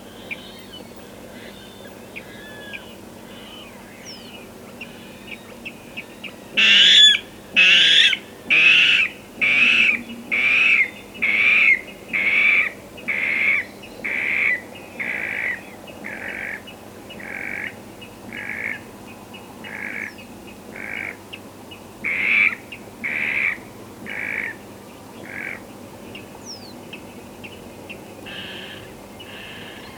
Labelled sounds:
Water Rail (Rallus aquaticus)